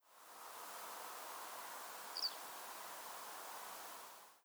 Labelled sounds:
Eurasian Skylark (Alauda arvensis)
- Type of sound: nocturnal flight call
- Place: Tartu, Tartu City, Tartu maakond, Estonia
- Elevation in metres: 70
- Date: 2022-04-11 23:30